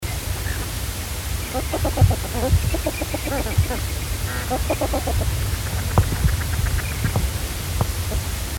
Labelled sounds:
Andean Flamingo (Phoenicoparrus andinus)
- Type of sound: call
- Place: Jujy: Laguna de Vilama, Argentina
- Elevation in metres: 4525
- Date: 2019-02-05 09:16